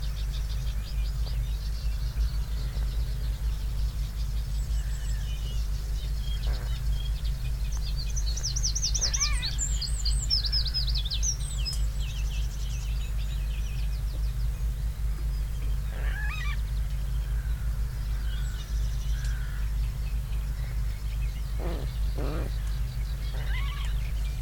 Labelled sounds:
Water Rail (Rallus aquaticus)
- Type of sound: call
- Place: Ireland (near Cahore Point), Wexford, County Wexford, Ireland
- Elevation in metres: 10
- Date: 2021-05-24 17:00